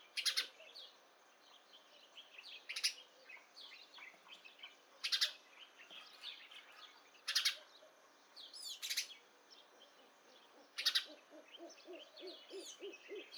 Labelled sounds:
House Sparrow (Passer domesticus)